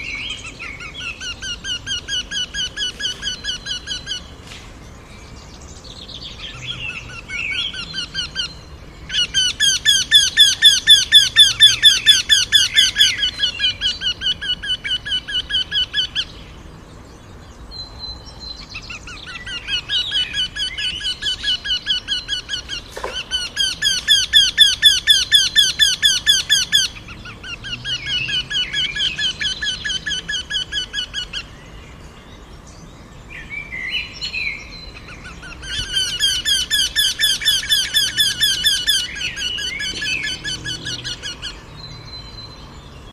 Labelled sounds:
Eurasian Wryneck (Jynx torquilla)
- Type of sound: song